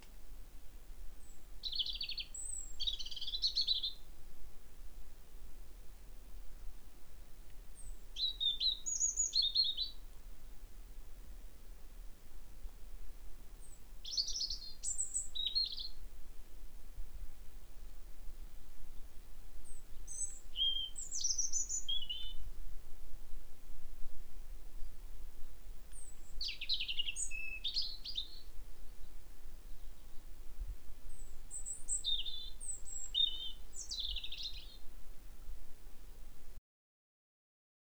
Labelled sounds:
European Robin (Erithacus rubecula)
- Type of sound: song